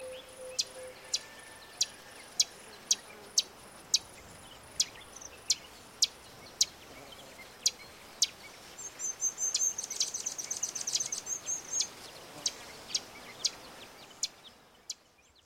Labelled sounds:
Black-winged Red Bishop (Euplectes hordeaceus)
- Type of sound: call, song
- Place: Karfiguela, Comoé, Burkina Faso
- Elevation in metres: 280
- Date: 2017-10-21 09:30
- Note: Call in the forefront, song from another bird in the background